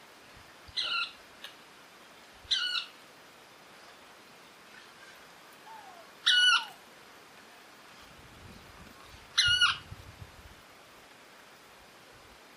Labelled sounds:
Narrow-billed Woodcreeper (Lepidocolaptes angustirostris)
- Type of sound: call, song
- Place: Santa Rita do Novo Destino, Goiás, Chácara Jayrson, Brazil
- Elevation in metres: 500
- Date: 2022-07-30 13:15